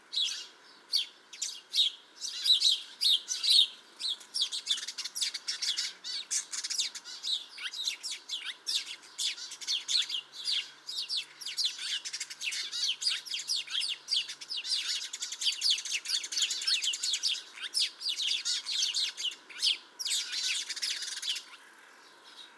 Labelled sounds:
Eurasian Tree Sparrow (Passer montanus)
- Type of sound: call, song
- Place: Espace littoral dunaire protégé (near Bastia), Haute-Corse, Corse, France
- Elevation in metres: 0
- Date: 2024-04-06 08:00